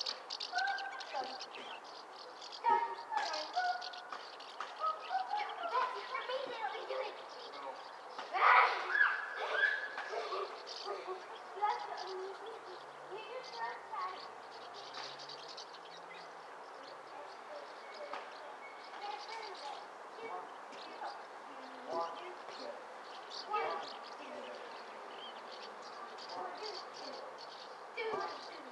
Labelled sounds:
Common House Martin (Delichon urbicum)
- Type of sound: flight call